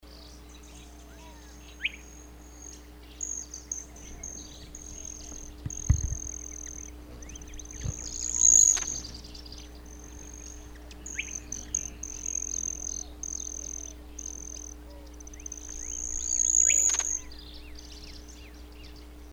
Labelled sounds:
Broad-tailed Hummingbird (Selasphorus platycercus)
- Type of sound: display, wing whine
- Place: Portal, Arizona, United States
- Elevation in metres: 1400
- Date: 2013-04-27 06:58